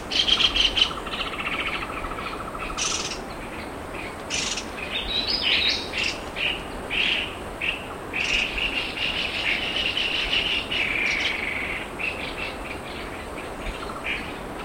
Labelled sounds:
White-bibbed Babbler (Stachyris thoracica)
- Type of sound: call